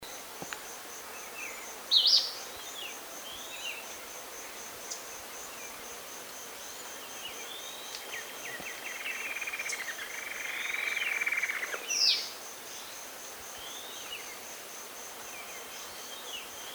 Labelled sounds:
Greenish Elaenia (Myiopagis viridicata)
- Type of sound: song
- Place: Altos, Piaui, Brazil
- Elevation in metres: 220
- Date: 1998-03-06 09:36
- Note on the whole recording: humid forest - 2 cuts, natural and after playback